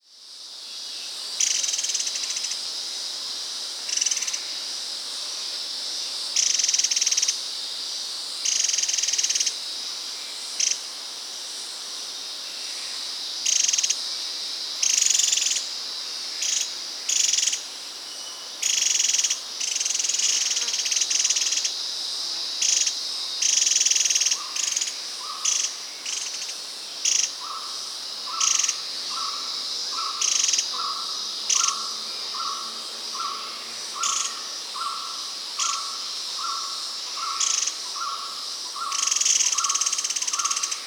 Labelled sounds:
Slaty-bellied Tesia (Tesia olivea)
- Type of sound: alarm call
- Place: KM37.5 Jeep Track, Doi Inthanon National Park, Thailand
- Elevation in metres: 1700
- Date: 2021-03-26 10:48
- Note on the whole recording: Pair kept coming closer to me; perhaps I was disturbing a nest near the trail, so I left them alone